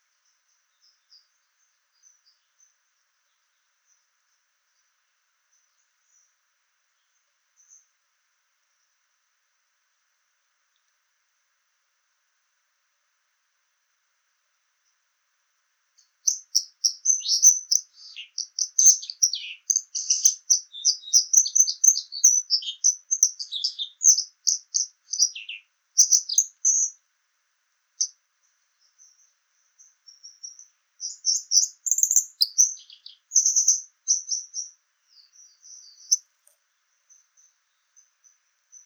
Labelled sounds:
White-throated Dipper (Cinclus cinclus)
- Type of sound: song